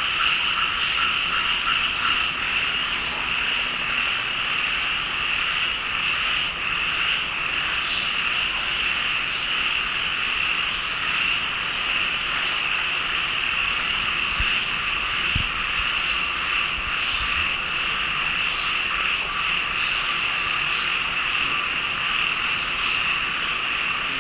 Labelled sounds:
Collared Scops Owl (Otus lettia)